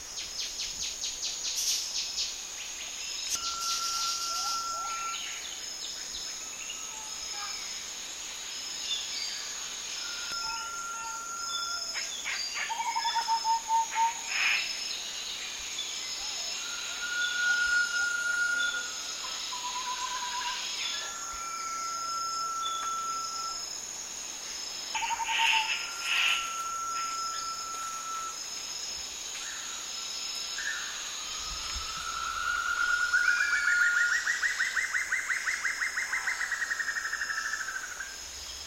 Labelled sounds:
Banded Broadbill (Eurylaimus javanicus)
- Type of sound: call